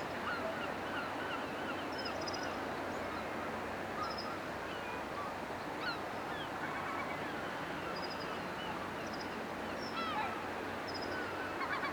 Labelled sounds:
European Herring Gull (Larus argentatus)
- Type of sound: nocturnal flight call